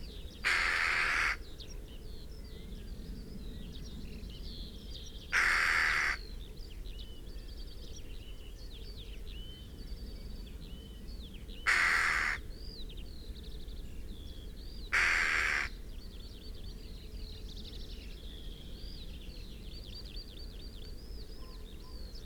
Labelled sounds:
Western Jackdaw (Coloeus monedula)
- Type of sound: call